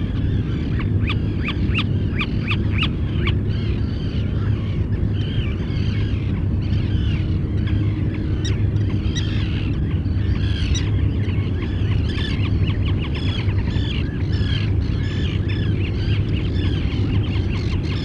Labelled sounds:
Semipalmated Plover (Charadrius semipalmatus)
- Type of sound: call